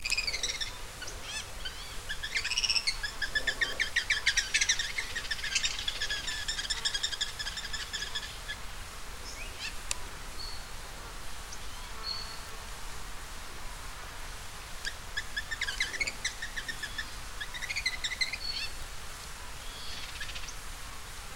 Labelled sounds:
Thick-billed Kingbird (Tyrannus crassirostris)
- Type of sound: call
- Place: La Noria Road, Sinaloa, Mexico
- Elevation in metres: 0
- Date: 2002-04-05 09:30
- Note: ID certainty 100%. (Archiv. tape 146 side B track 55 seq. A)